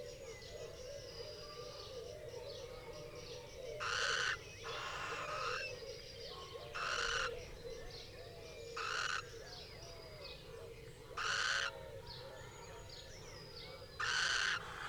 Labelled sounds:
Little Owl (Athene noctua)
- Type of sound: call